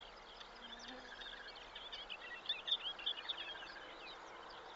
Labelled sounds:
Booted Warbler (Iduna caligata)
- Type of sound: song
- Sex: male
- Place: Kilemarskiy rayon, Mari El Republic, Russian Federation
- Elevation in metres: 90
- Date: 2013-05-30 04:30
- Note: imitation: Coturnix coturnix song